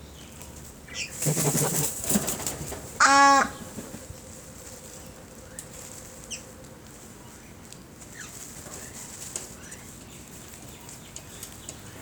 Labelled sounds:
Australian White Ibis (Threskiornis molucca)
- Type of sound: call